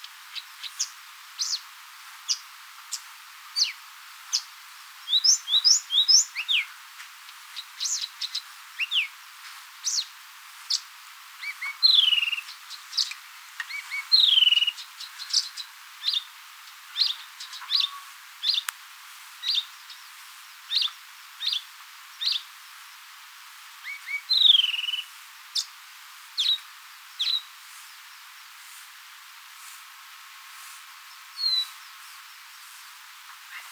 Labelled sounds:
Kalahari Scrub Robin (Cercotrichas paena)
- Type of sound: call